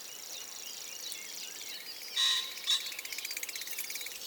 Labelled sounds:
Savi's Warbler (Locustella luscinioides)
- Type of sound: call, flight call, nocturnal flight call
- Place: Gif-sur-Yvette, Essonne, Île-de-France, France
- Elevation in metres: 70
- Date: 2020-05-28 04:00